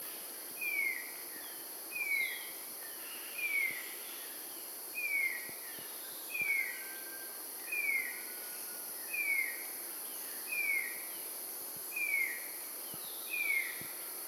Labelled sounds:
Slaty-capped Shrike-Vireo (Vireolanius leucotis)
- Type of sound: song
- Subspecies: leucotis
- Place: Napo: V.Sumaco: 1 km S "Wild Sumaco Lodge", Ecuador
- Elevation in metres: 1500
- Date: 2017-10-19 09:30